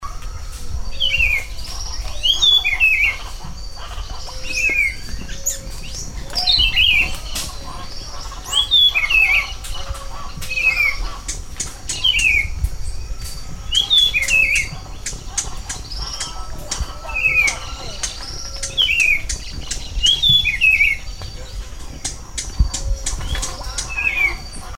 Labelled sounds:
Speckled Chachalaca (Ortalis guttata)
- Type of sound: song
- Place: San Jose de Guaviare - Departamento del Guaviare, Colombia
- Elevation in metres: 50
- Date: 2012-06-26 09:31